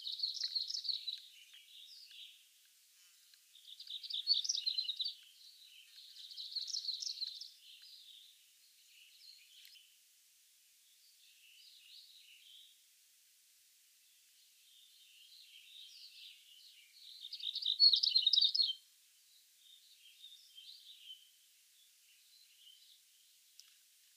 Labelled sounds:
Black-throated Grey Warbler (Setophaga nigrescens)
- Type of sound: song